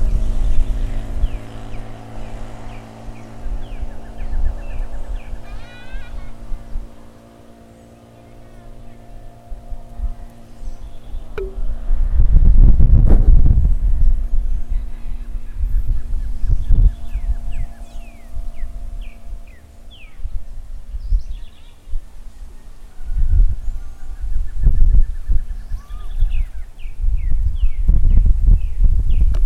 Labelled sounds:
Barred Antshrike (Thamnophilus doliatus)
- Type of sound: song